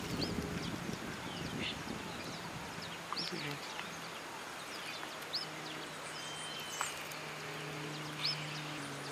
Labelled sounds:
Scarlet Flycatcher (Pyrocephalus rubinus)
- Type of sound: call
- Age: adult
- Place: Goiânia, Goiás, Fazenda Lageado, Brazil
- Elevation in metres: 900
- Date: 2022-07-22 10:55